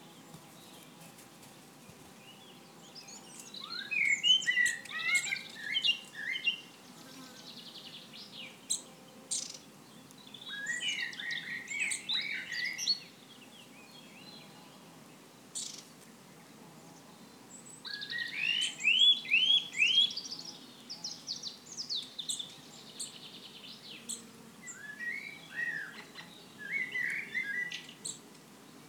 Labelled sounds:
Common Blackbird (Turdus merula)
- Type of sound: song